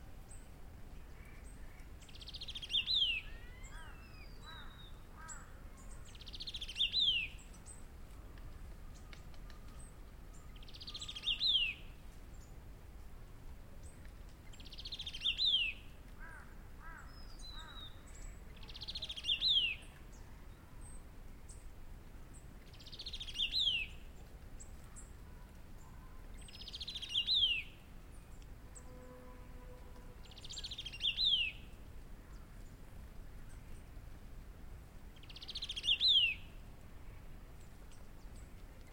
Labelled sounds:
Streaked Laughingthrush (Trochalopteron lineatum)